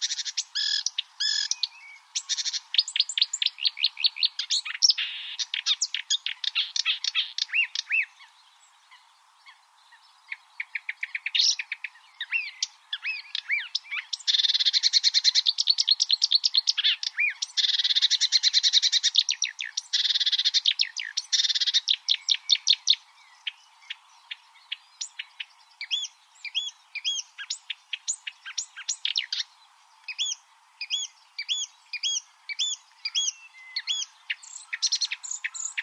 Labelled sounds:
Marsh Warbler (Acrocephalus palustris)
- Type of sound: song